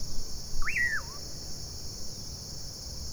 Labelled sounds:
Pauraque (Nyctidromus albicollis)
- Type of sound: song
- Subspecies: derbyanus
- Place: Rio João Mendes, Niterói, Rio de Janeiro, Brazil
- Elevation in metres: 0
- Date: 2019-10-12 20:30